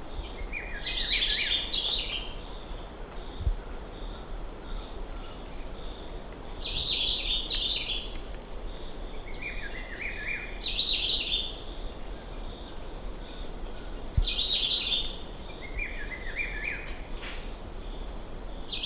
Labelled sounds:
Rufous-naped Greenlet (Pachysylvia semibrunnea)